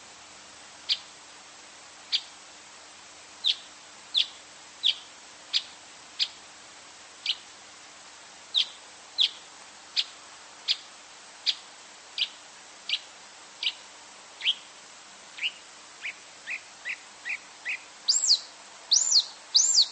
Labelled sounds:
Marsh Warbler (Acrocephalus palustris)
- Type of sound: song